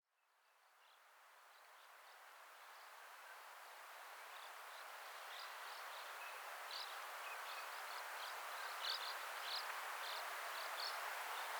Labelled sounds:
Chilean Swallow (Tachycineta leucopyga)
- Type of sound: call
- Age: adult
- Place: Humedal de Mantagua, Valparaiso, Región de Valparaíso, Chile
- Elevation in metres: 10
- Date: 2022-04-09 17:30
- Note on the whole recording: 220409_010 - Golondrina Chilena.wav